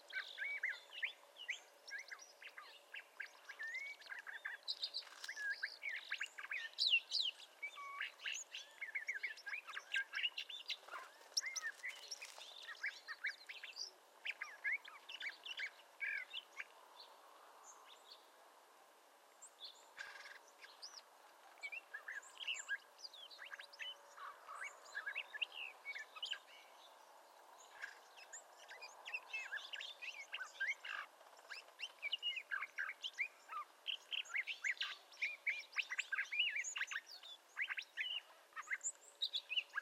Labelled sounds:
Curve-billed Thrasher (Toxostoma curvirostre)